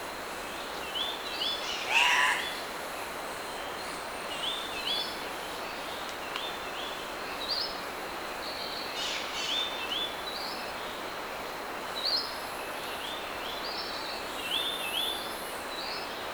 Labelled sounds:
Andean Cock-of-the-rock (Rupicola peruvianus)
- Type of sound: call, song
- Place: Alto Bonito, Cañón del río Barbas, Vereda Cruces, Filandia, Quindío, Colombia
- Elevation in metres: 1850
- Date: 2009-03-21 06:03
- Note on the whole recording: OHM055A2452